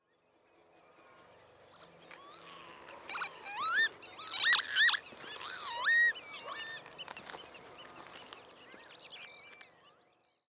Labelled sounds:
Northern Lapwing (Vanellus vanellus)
- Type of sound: song
- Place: Arrondissement des Sables-d'Olonne (near Notre-Dame-de-Monts), Vendée, Pays de la Loire, Lim62, France
- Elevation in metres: 0
- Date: 2021-04-07 09:06